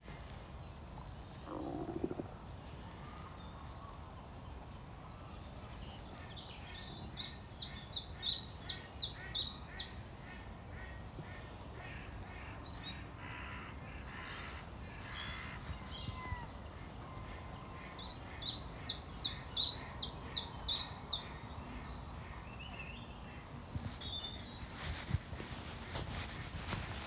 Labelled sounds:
Common Chiffchaff (Phylloscopus collybita)
- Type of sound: song
- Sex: male
- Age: adult
- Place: Brue Estuary (near Burnham-on-Sea), Somerset, England, United Kingdom
- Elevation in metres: 10
- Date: 2023-03-21 15:07
- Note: First Chiffchaff spring song I have heard in 2023